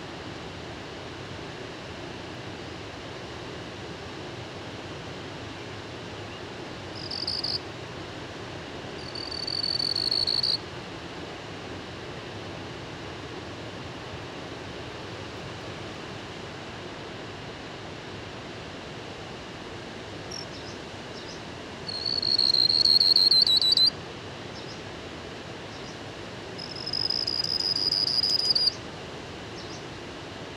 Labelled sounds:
Plumbeous Water Redstart (Phoenicurus fuliginosus)
- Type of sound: song